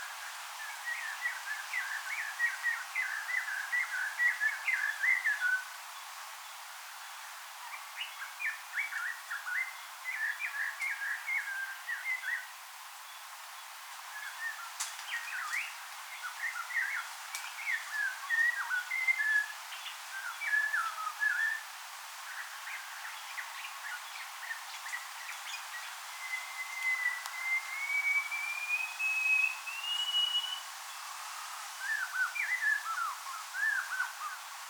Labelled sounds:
Red-capped Robin-Chat (Cossypha natalensis)
- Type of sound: song